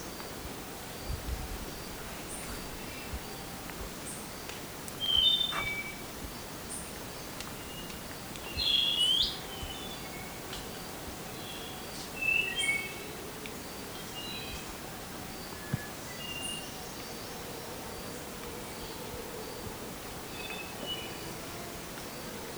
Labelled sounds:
Loja Tyrannulet (Zimmerius flavidifrons)
- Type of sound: call